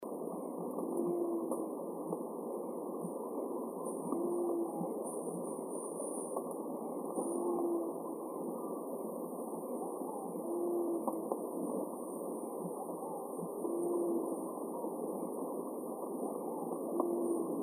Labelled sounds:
Ruddy Quail-Dove (Geotrygon montana)
- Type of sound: song
- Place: Itaituba, Para, Brazil
- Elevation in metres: 240
- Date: 2013-02-01 08:00